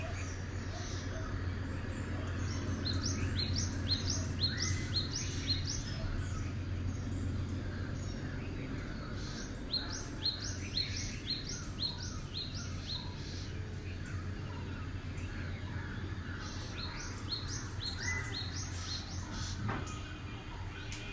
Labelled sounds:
Cinereous Tit (Parus cinereus)
- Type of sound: song
- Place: Kandy, Sri Lanka
- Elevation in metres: 600
- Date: 2017-02-01 08:00
- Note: Noted during a walk in the morning